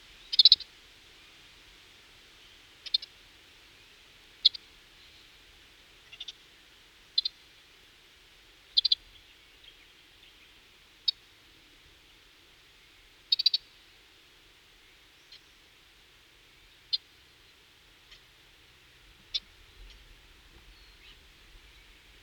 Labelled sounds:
Australasian Grebe (Tachybaptus novaehollandiae)
- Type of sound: call
- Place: Royal National Park, New South Wales, Australia
- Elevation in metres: 40
- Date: 2017-06-18 07:30
- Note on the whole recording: Three birds interacting